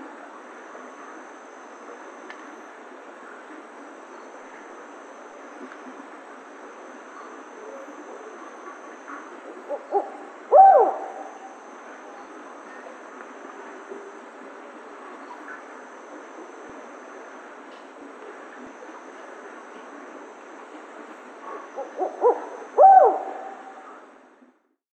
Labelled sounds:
Black-and-white Owl (Strix nigrolineata)
- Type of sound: song